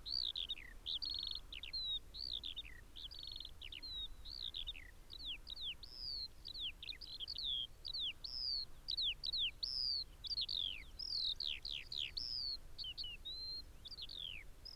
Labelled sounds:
Eurasian Skylark (Alauda arvensis)
- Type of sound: song